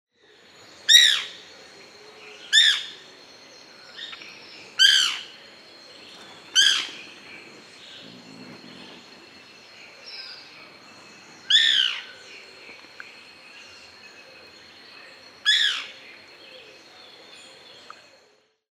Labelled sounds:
White Woodpecker (Melanerpes candidus)
- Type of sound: call
- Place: Parque Natural Augusto Rushi, São José dos Campos, SP, Brazil
- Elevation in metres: 750
- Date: 2016-09-11 08:00
- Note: Recorded in a fragment (640 hec.) of Atlantic Forest